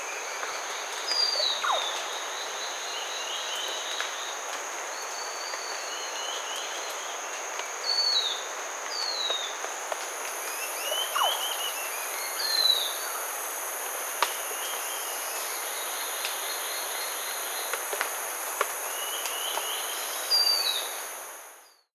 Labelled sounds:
White-plumed Antbird (Pithys albifrons)
- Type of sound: song
- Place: Reserva Natural La Isla Escondida, Orito, Putumayo, Colombia
- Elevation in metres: 850
- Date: 2020-12-17 10:30